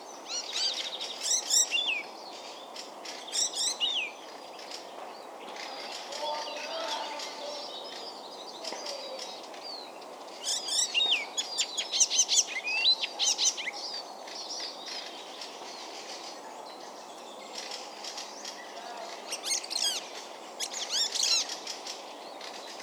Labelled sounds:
Icterine Warbler (Hippolais icterina)
- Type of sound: song
- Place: Umeå stad, Västerbottens län, Sweden
- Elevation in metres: 10
- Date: 2018-05-17 15:30